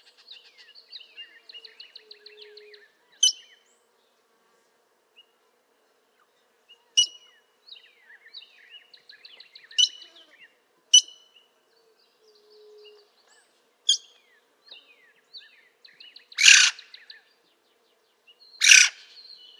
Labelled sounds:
Black-throated Magpie-Jay (Calocitta colliei)
- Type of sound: call
- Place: Arroyo Uvalama, Álamos, Sonora, Mexico
- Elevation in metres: 400
- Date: 2018-05-10 07:28
- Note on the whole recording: flock of four, one bird calling; interval shortened at 1:55